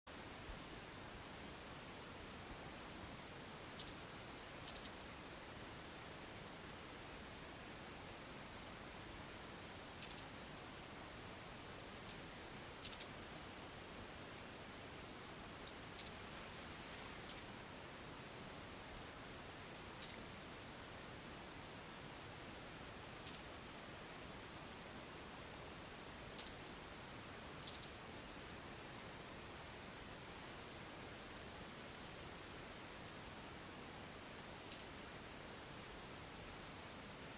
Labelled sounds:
Long-tailed Tit (Aegithalos caudatus)
- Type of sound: call
- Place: observatorio del acebrón, el rocío, huelva, andalucía, Spain
- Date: 2015-10-02
- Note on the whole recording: Tanto el observatorio de la Rocina como el del Alcebrón tienen un ecosistema parecido, salvo que en este último hay un palacio del primer tercio del siglo XX que la gente también va a visitar. Ambos lugares están bastante preparados, tienen observatorios para aves en las lagunas, puentes en los arroyos y caminos de tablas para un cómodo desplazamiento de los observadores. El ecosistema es bosque de pino y encina, en la Rocina predominan los primeros mientras que en el Alcebrón las segundas, alternados con lagunas y arroyos que se secan en verano y que están jalonados de vegetación palustre y de ribera tal como todo tipo de carrizos y juncos, árboles típicos de ribera, cañas y helechos. Lo cierto es que algo que llama la atención es que tanto en un bosque como en otro el arbolado está más enfermo de lo que debería, pues los pinos tienen mucho ramaje seco y se ven bastantes encinas muertas